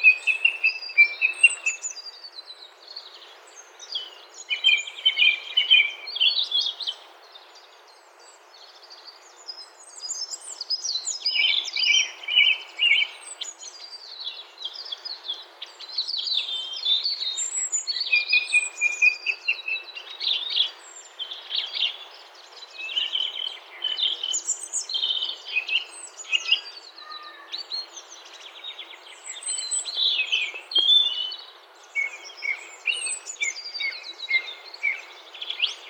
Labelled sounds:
Song Thrush (Turdus philomelos)
- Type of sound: song